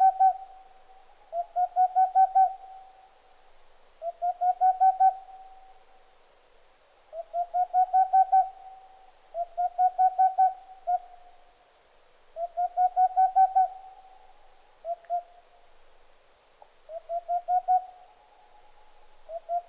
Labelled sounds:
Boreal Owl (Aegolius funereus)
- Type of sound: song